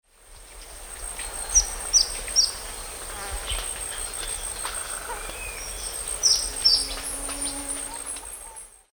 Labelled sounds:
Grey Elaenia (Myiopagis caniceps)
- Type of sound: call, calls
- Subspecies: parambae
- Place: Esmeraldas: Playa de Oro, village and vicinity, Río Santiago, Ecuador
- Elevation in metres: 80
- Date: 1997-06-02